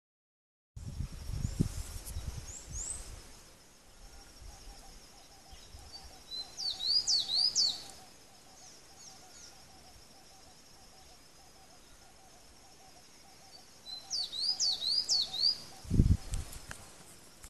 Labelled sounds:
Cabanis's Bunting (Emberiza cabanisi)
- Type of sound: song
- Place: Béli, Boé, Gabú, Guinea-Bissau
- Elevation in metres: 70
- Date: 2015-12-10 08:30
- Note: New country record